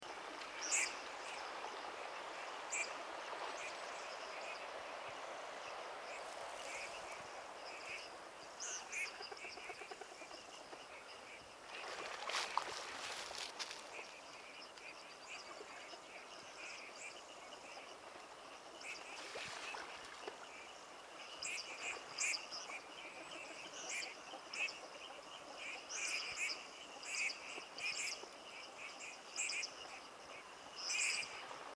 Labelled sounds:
Red-crested Pochard (Netta rufina)
- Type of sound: call, song
- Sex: female, male
- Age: adult
- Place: Gemeinde Hard (near Hard), Bregenz, Vorarlberg, Austria
- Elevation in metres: 400
- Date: 2020-12-26 10:00